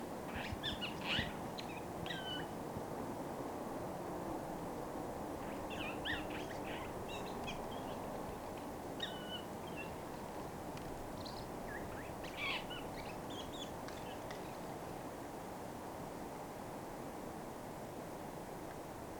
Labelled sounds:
Siberian Jay (Perisoreus infaustus)
- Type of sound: call, subsong
- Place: Lavskrikeleden, Fulufjällets nationalpark, Älvdalen, Dalarna, Sweden
- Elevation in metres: 750
- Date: 2021-03-09 08:25